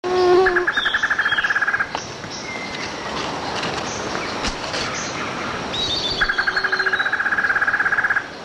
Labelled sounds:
Bolivian Slaty Antshrike (Thamnophilus sticturus)
- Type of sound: Rattles
- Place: Beni Biological Station (Beni)., Bolivia
- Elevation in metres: 200
- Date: 1998-08-08 8:11